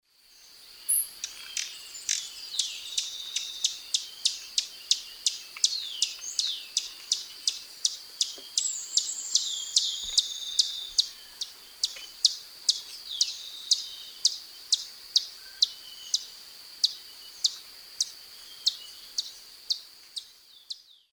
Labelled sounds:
Sparkling Violetear (Colibri coruscans)
- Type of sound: calls
- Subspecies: coruscans
- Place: Napo: 'Cabañas San Isidro', 1-2 km SW Cosanga, Ecuador
- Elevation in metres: 2050